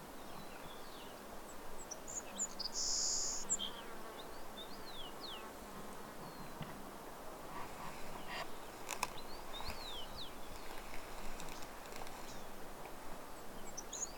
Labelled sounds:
Savannah Sparrow (Passerculus sandwichensis)
- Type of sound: song